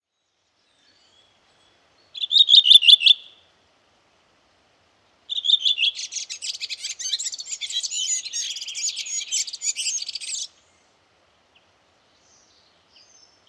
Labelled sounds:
Redwing (Turdus iliacus)
- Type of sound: song
- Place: Baggböle, Umeå, Västerbottens län, Sweden
- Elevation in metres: 10
- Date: 2020-04-30 10:00